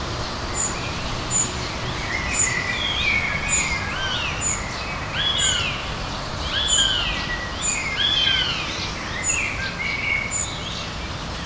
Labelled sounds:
Northern Goshawk (Accipiter gentilis)
- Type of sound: begging call
- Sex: female
- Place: Berlin, Germany
- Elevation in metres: 40
- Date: 2018-06-01 17:38
- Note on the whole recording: Same location and date as XC418039